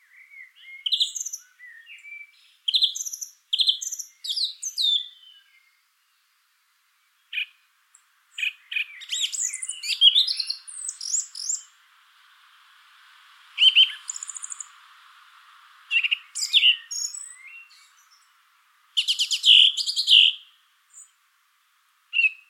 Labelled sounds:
Song Thrush (Turdus philomelos)
- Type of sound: song